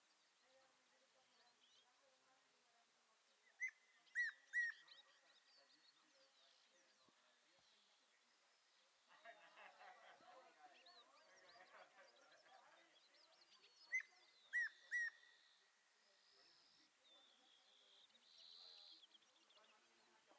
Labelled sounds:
Tawny Antpitta (Grallaria quitensis)
- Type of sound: song